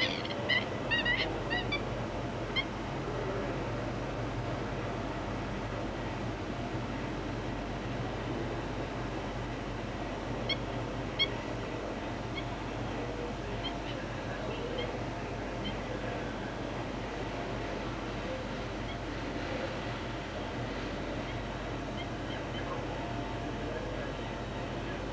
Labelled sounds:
Black-winged Stilt (Himantopus himantopus)
- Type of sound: nocturnal flight call